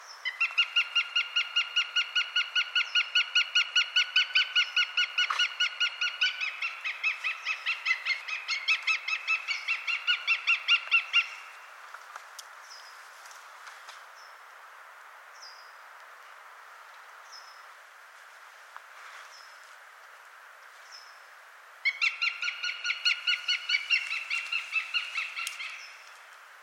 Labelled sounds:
Northern Goshawk (Accipiter gentilis)
- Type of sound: call
- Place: Frihetsli, Målselv, Norway
- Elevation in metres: 160
- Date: 2014-06-18 21:45